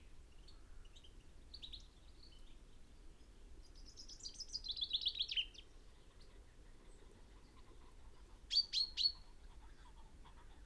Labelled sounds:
Common Chaffinch (Fringilla coelebs)